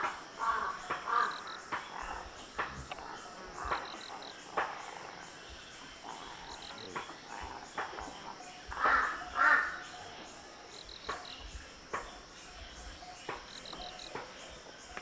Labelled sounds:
Large-billed Crow (Corvus macrorhynchos)
- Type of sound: call